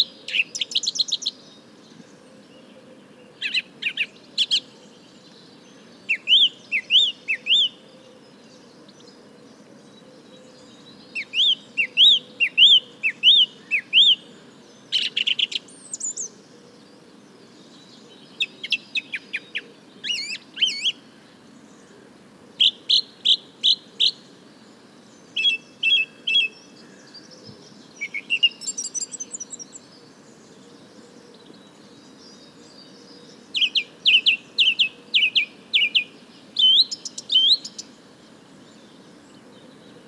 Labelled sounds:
Song Thrush (Turdus philomelos)
- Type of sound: song